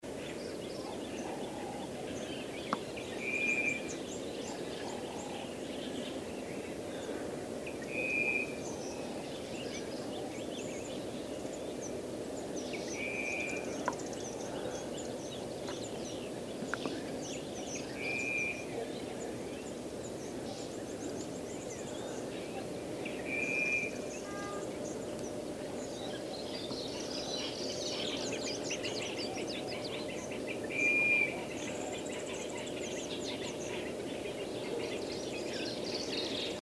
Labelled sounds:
Brubru (Nilaus afer)
- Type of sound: call
- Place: Gustav Klingbiel, Lydenburg, Mpumalanga, South Africa
- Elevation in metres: 1500
- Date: 2016-02-24 07:00